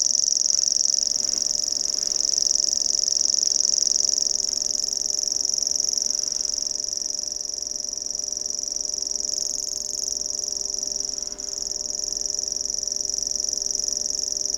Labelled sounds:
Common Grasshopper Warbler (Locustella naevia)
- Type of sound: song